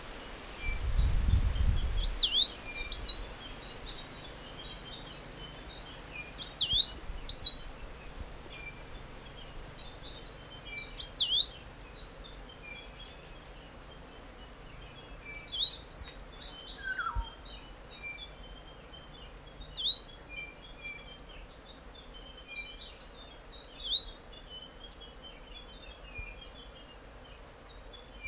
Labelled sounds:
Rote Leaf Warbler (Phylloscopus rotiensis)
- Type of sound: song
- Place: Daurendale, Roti Island, Indonesia
- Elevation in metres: 30
- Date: 2014-03-31 12:04